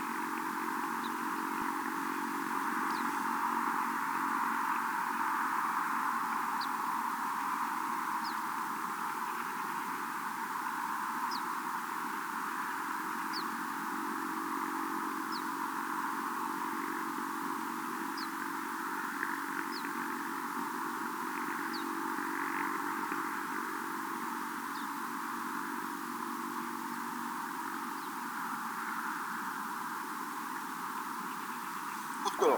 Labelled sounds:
Ortolan Bunting (Emberiza hortulana)
- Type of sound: flight call
- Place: Kortrijk, West-Vlaanderen, Vlaanderen, Belgium
- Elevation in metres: 50
- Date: 2017-08-23 07:00